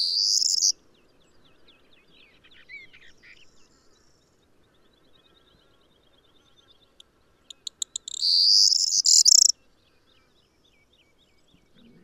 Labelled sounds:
Corn Bunting (Emberiza calandra)
- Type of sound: song